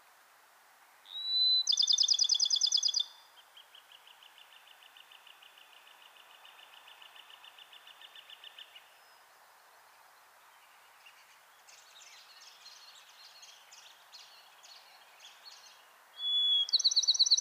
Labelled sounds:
Bachman's Sparrow (Peucaea aestivalis)
- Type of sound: song